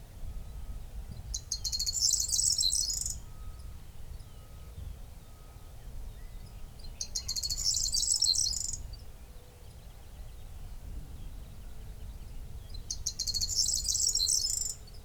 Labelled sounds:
Corn Bunting (Emberiza calandra)
- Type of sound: song